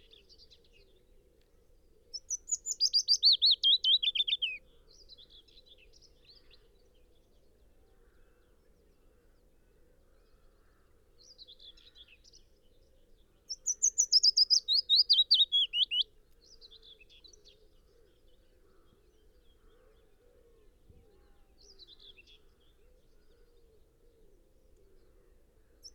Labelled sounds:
Willow Warbler (Phylloscopus trochilus)
- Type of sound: song